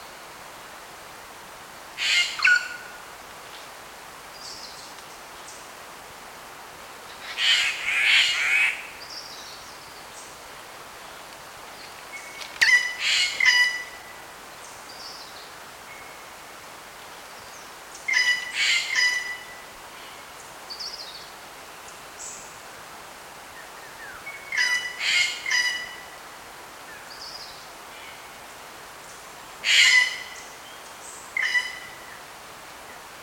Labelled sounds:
Bornean Treepie (Dendrocitta cinerascens)
- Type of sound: call
- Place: Mount Kinabalu, Mempening Trail, Sabah, Borneo, Malaysia
- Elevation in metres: 1700
- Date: 1982-11-14 11:00
- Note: Two birds chasing each other in treetops, on Bukit Burong